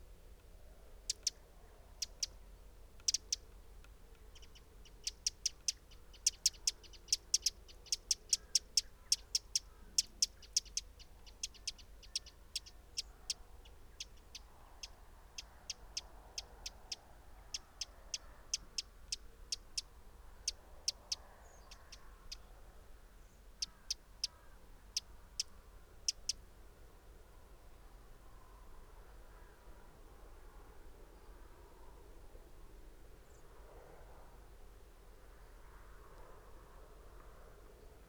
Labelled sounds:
Eurasian Wren (Troglodytes troglodytes)
- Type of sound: call
- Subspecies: troglodytes
- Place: Ryedale District (near West Lutton), North Yorkshire, England, United Kingdom
- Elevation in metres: 100
- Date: 2022-01-23 08:16